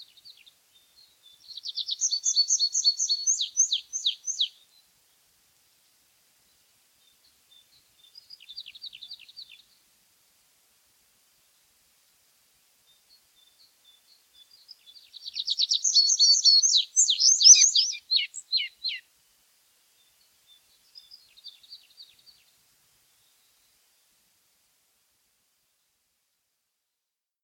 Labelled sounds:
Semicollared Flycatcher (Ficedula semitorquata)
- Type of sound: song